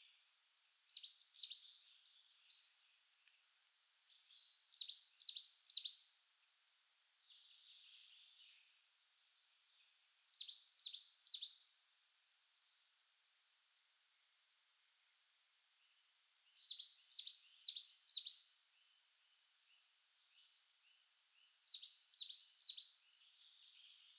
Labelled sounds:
Coal Tit (Periparus ater)
- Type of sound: song